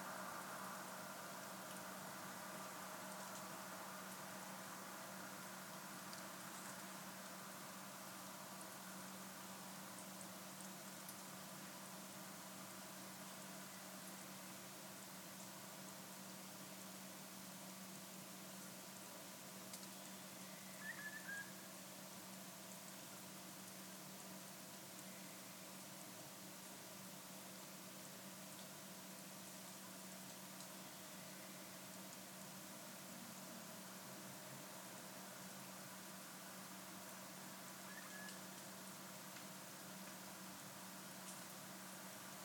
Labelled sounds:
Eurasian Curlew (Numenius arquata)
- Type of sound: nocturnal flight call